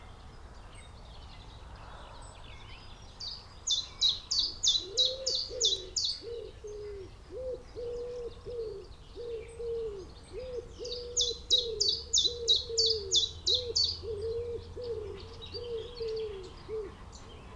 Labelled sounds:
Common Chiffchaff (Phylloscopus collybita)
- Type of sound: song
- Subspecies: collybita
- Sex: male
- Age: adult
- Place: Ryedale District (near West Lutton), North Yorkshire, England, United Kingdom
- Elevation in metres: 100
- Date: 2021-04-30 06:59
- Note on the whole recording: Chiffchaff song ... pre-amped minijack mics in SASS to Olympus LS 14 ... unattended extended unedited recording ... background noise ... sleeting